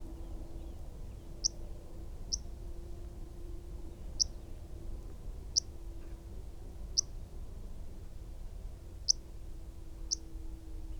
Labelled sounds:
Corn Bunting (Emberiza calandra)
- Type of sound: call, song
- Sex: male
- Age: adult
- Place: Ryedale District (near West Lutton), North Yorkshire, England, United Kingdom
- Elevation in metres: 100
- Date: 2022-07-23 07:05
- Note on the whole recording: Corn bunting call ... song ... xlr SASS on tripod to Zoom H5 ... not edited ... background noise